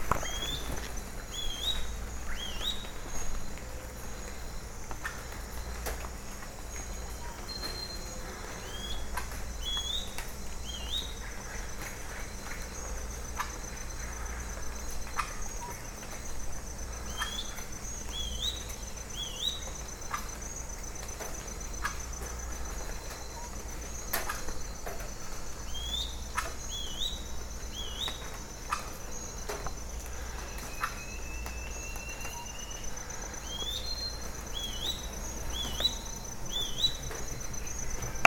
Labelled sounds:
Grey-crowned Flatbill (Tolmomyias poliocephalus)
- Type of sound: song
- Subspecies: poliocephalus
- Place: Napo: "Yachana Lodge", Ecuador
- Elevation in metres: 350
- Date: 2016-04-24 07:00
- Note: This is the NEW Yachana Lodge which is on the North bank of the Napo about 3km East or downstream